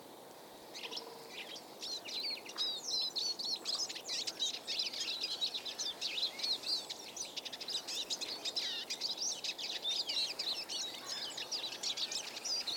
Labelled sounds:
Eurasian Siskin (Spinus spinus)
- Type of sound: call
- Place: Bernissart, Hainaut, Wallonie, Belgium
- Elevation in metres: 20
- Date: 2021-02-14 09:30
- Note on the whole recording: Recording equipment: Seenheizer ME66 Mixpre 3 Editing : HP Filter 1000Hz, -6dB